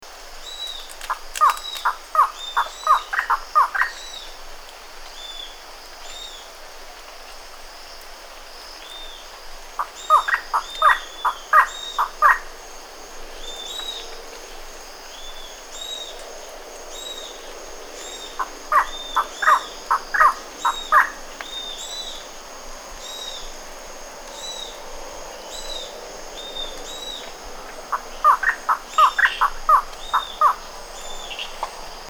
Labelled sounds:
Manu Antbird (Cercomacra manu)
- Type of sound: canto
- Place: FLONA de Carajás, Parauapebas-PA, Pará, Brazil
- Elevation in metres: 400
- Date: 2014-07-19 14:05
- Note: remarks:Casal visualizado; habitat:Amazônia - Centro Xingu; recorder:Sony PCM-M10; microphone:Sennheiser ME-066; volume setting:??; weather:Ensolarado